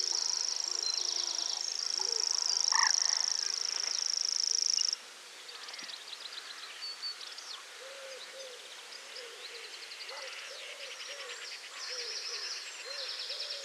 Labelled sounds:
Common Grasshopper Warbler (Locustella naevia)
- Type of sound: song